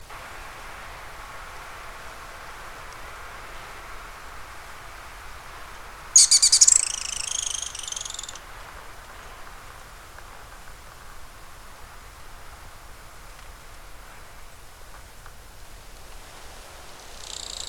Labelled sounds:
Striolated Tit-Spinetail (Leptasthenura striolata)
- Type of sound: ID certainty 100%. (Archiv. tape 381 side A track 10 seq. C)